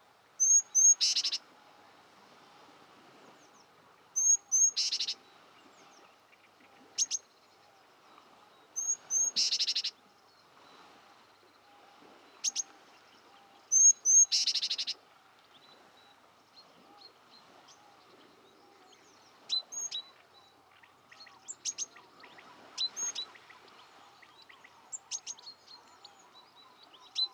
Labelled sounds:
Great Tit (Parus major)
- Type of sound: song